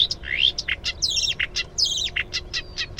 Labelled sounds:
Marsh Warbler (Acrocephalus palustris)
- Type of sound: song
- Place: Borken (near Bocholt), Münster, Nordrhein-Westfalen, Germany
- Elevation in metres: 30
- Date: 2017-06-19 03:30
- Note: Please a question about imitations of this Marsh Warbler: in this sample I think at the beginning Croaking Cisticola. , than Choc-call of Brown-crowned Tchagra...at the end perhaps calls of Tree Sparrow... My question: the two descending frequency modulated elements in the middle...is that perhaps Icterine Warbler..or what else could it be?